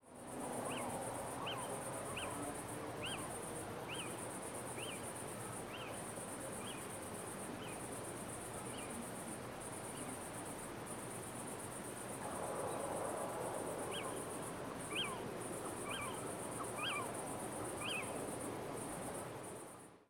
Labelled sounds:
Little Owl (Athene noctua)
- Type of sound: call
- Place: Acquapendente, Province of Viterbo, Lazio, Italy
- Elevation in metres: 400
- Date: 2023-07-02 23:00